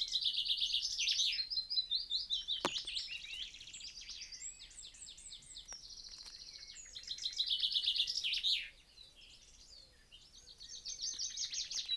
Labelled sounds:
Common Chaffinch (Fringilla coelebs)
- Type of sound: song